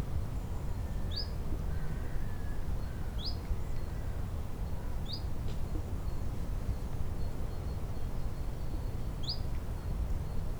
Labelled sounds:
Common Chiffchaff (Phylloscopus collybita)
- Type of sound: call
- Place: Bregenz, Bregenz District, Vorarlberg, Austria
- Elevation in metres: 400
- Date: 2020-02-01 13:30
- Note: call of a bonelli-like Chiffchaff the individual was discovered by Mr. K.H. Krainer, was seen and fotographed by many Birders, was accepted as Phylloscopus collybita tristis (Siberian Chiffchaff, Taiga-Zilpzalp) by the AFK Austria there were different individuals of Chiffis present, but I was absolutely sure that it was this individual I recorded, because it was very close to me and I could see it very well